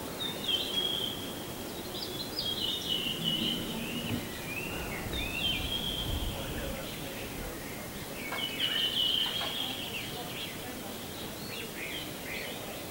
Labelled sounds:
Redwing (Turdus iliacus)
- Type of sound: song
- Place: Vihti, Helsinki, Uusimaa, Finland
- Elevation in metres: 80
- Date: 2017-06-06 21:10
- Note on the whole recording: This recording contains 2 different rhythmic bird songs being repeated. The first can be heard at 0:00 seconds. The second can be heard at 0:05 seconds. I would hear them echoing each evening over lake Kaitalampi in Nuuksio National Park, South Finland on holiday in June 2017. The two song calls (of a few seconds) would be repeated over and over again. Sometimes I would hear just one, sometimes I would hear the other, sometimes neither, and sometimes both (I'm guessing the birds moved around the area, so weren't always in hearing distance; volume and distance seemed to vary). One of the bird songs reminds me of a redwing song (Being a UK resident, I'd not heard redwing song before but heard and saw a redwing singing elsewhere in holiday with a similar call). Recording was made originally as an MTS video (Sony A77ii with Rode Videomic Pro and Dead cat), from which I ripped the mp3 audio. Recording has been modified in Audacity to remove a banging noise I made, and I increased the volume a little. (Update 2 bird songs identified as Redwing by Hannu Varkki - Many thanks!)